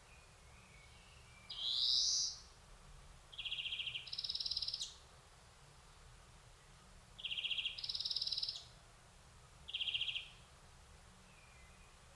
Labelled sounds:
European Greenfinch (Chloris chloris)
- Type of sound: song